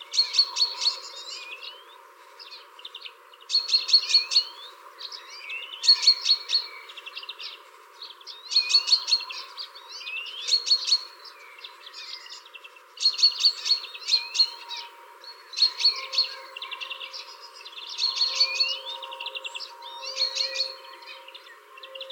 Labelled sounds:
European Greenfinch (Chloris chloris)